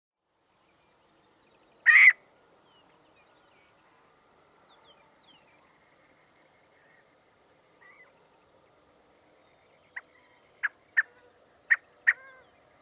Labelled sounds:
Scaled Quail (Callipepla squamata)
- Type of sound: call, song
- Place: Stateline Road, near Portal, Arizona, United States
- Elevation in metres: 1300
- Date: 2015-03-30 08:12
- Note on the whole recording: perched on fence post